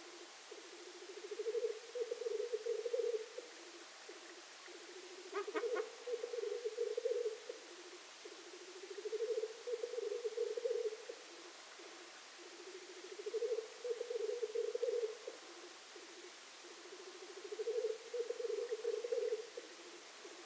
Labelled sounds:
Black Grouse (Lyrurus tetrix)